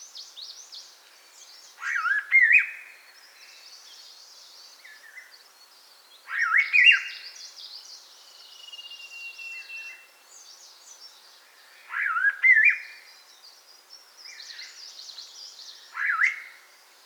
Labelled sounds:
Silver-eared Laughingthrush (Trochalopteron melanostigma)
- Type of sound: song